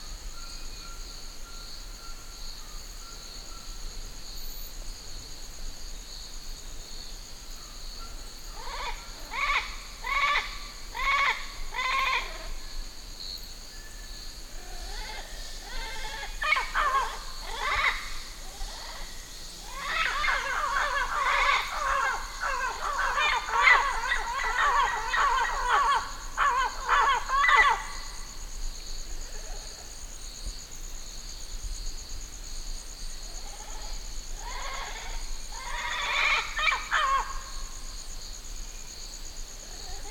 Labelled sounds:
Yellow-crowned Amazon (Amazona ochrocephala)